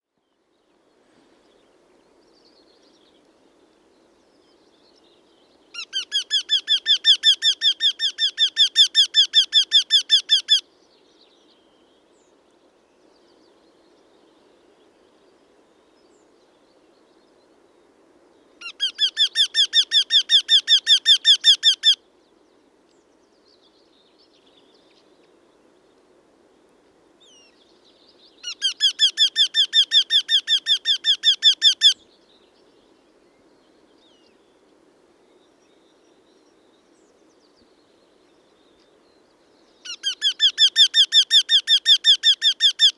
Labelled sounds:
Eurasian Wryneck (Jynx torquilla)
- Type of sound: song
- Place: Vesterled, Blåvand Huk, Denmark
- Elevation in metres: 10
- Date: 2020-05-29 08:20